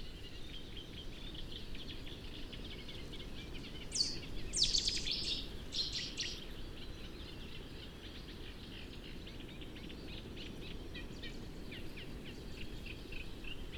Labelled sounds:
Cetti's Warbler (Cettia cetti)
- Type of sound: song